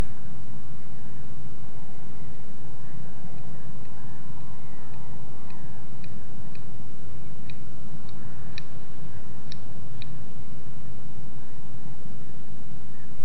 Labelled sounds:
Garganey (Spatula querquedula)
- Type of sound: nocturnal flight call, single clicks
- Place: Tacumshane, Wexford, County Wexford, Ireland
- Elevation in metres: 0
- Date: 2022-03-27 05:57